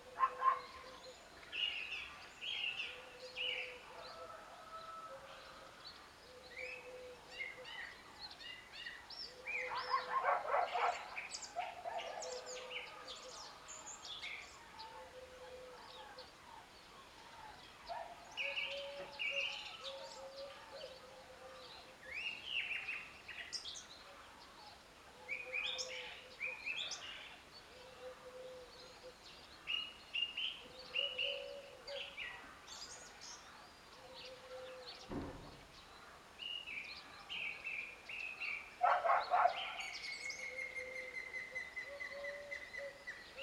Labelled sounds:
Song Thrush (Turdus philomelos)
- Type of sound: song